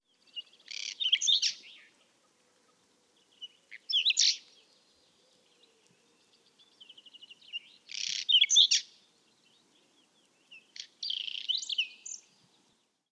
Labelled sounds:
Whinchat (Saxicola rubetra)
- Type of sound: song
- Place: Hössjö, Umeå, Västerbottens län, Sweden
- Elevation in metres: 80
- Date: 2020-05-21 08:00